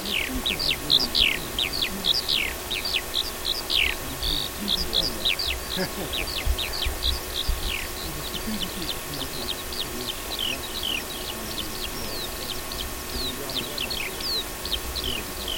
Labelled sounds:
Oriental Skylark (Alauda gulgula)
- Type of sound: song